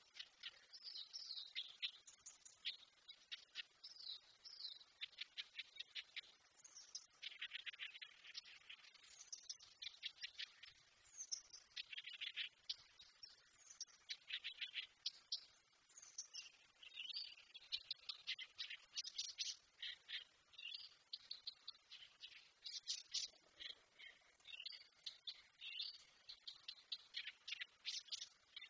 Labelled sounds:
Blyth's Reed Warbler (Acrocephalus dumetorum)
- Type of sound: song